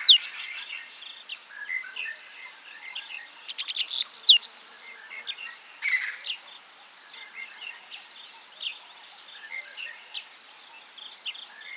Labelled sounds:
Cinnamon-breasted Bunting (Emberiza tahapisi)
- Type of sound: song